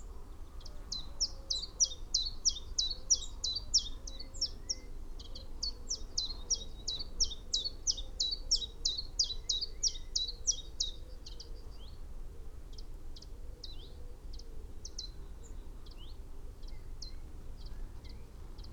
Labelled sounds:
Common Chiffchaff (Phylloscopus collybita)